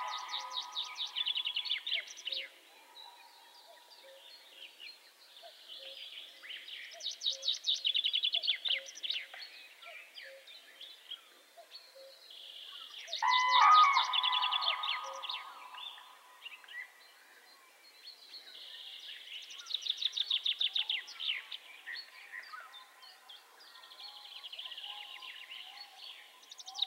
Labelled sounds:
Common Crane (Grus grus)
- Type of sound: song